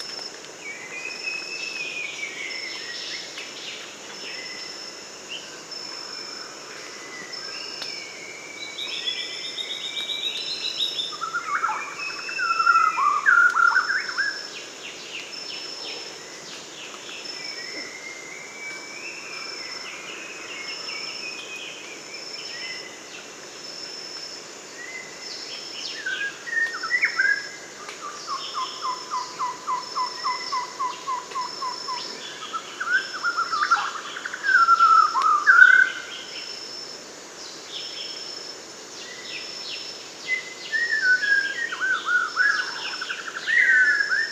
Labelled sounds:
Diard's Trogon (Harpactes diardii)
- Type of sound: song